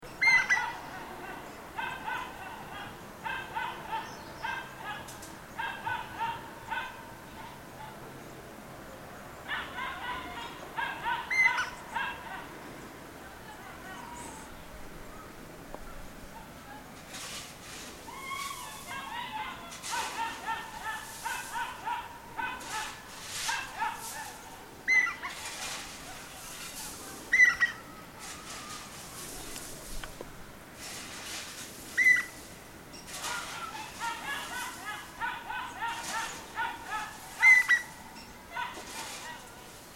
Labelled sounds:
Scaly-bellied Woodpecker (Picus squamatus)
- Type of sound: call
- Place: Near Pangot, Uttarakhand, India
- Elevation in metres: 2000
- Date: 2011-01-31